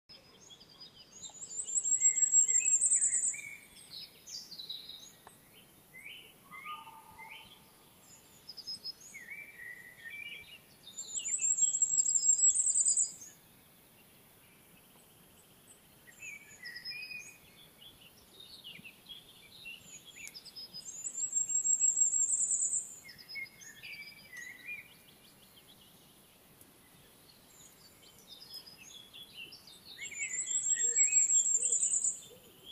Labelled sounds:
Common Firecrest (Regulus ignicapilla)
- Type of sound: song
- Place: Oder-Spree (near Neuzelle), Brandenburg, Germany
- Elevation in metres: 80
- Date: 2018-05-26 07:15